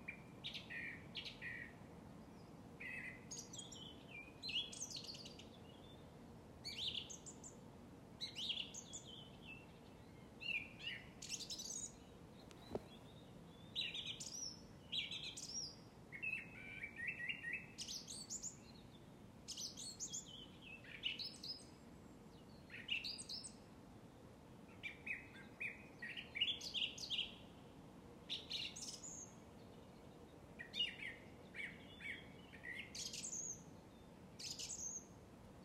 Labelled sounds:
Song Thrush (Turdus philomelos)
- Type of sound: song